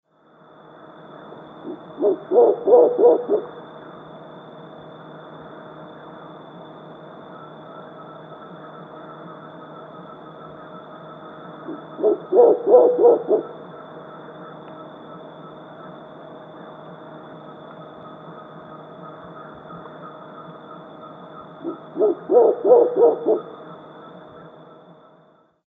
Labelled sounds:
Mottled Owl (Strix virgata)
- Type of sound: song
- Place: Estancia Golondrina, Canindeyu, Paraguay
- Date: 2000-10-07